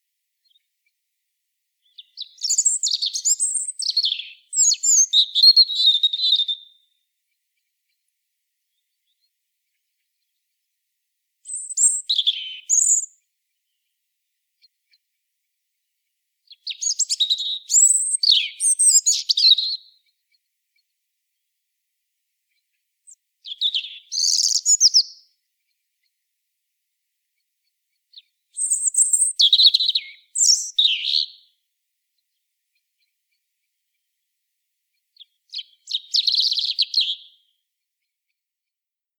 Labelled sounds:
European Robin (Erithacus rubecula)
- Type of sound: song